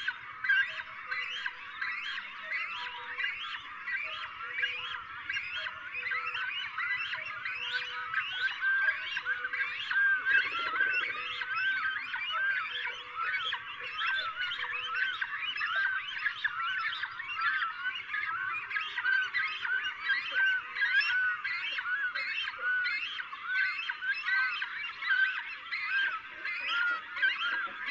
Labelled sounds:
Great Cormorant (Phalacrocorax carbo)